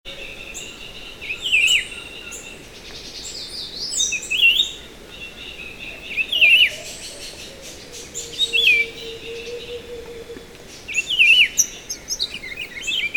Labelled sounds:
Buff-throated Saltator (Saltator maximus)
- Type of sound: call, song
- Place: RPPN Serra Bonita, Camacan-BA, Bahia, Brazil
- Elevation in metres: 800
- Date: 2020-08-02 06:30